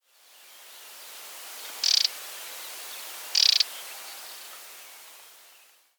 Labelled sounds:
Moltoni's Warbler (Curruca subalpina)
- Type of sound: call
- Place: Loro Ciuffenna, Provincia di Arezzo, Toscana, Italy
- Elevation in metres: 700
- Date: 2018-04-30 11:00